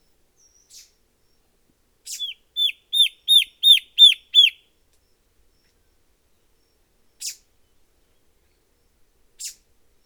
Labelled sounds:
Slender Antbird (Rhopornis ardesiacus)